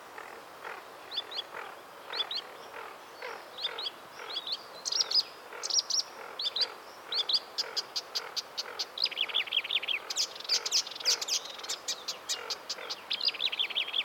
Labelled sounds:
Marsh Warbler (Acrocephalus palustris)
- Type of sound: song